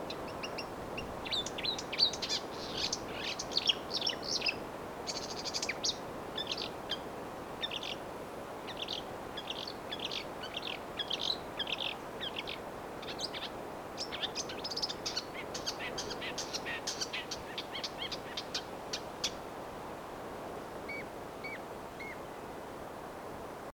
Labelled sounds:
Marsh Warbler (Acrocephalus palustris)
- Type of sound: song